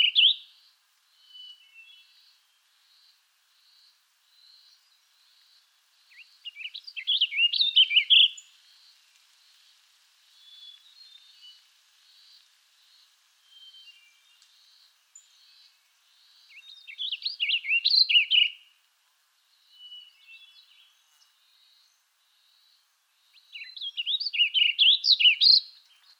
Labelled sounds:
Warbling Vireo (Vireo gilvus)
- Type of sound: song